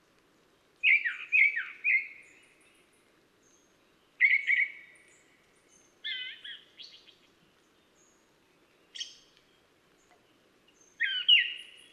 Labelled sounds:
Black Thrush (Turdus infuscatus)
- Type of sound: song